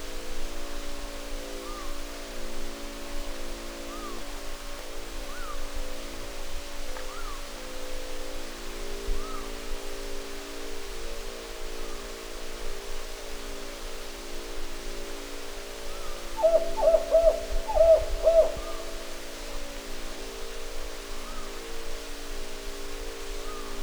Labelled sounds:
Fulvous Owl (Strix fulvescens)
- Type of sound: Song